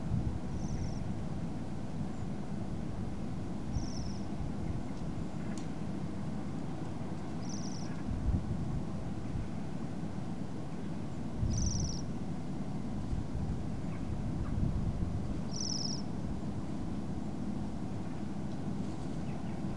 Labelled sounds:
Bohemian Waxwing (Bombycilla garrulus)
- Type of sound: flight call
- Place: Marki, powiat wołomiński, mazowieckie, Poland
- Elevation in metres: 80
- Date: 2024-01-07 07:30